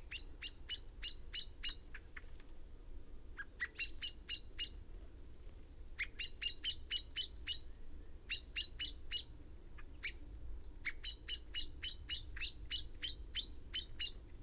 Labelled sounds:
Common Blackbird (Turdus merula)